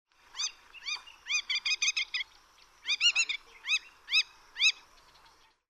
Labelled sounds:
African Wattled Lapwing (Vanellus senegallus)
- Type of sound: call
- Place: Shai Hills Resource Reserve, Ghana
- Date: 2022-03-10 06:00
- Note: Call of a bird in flight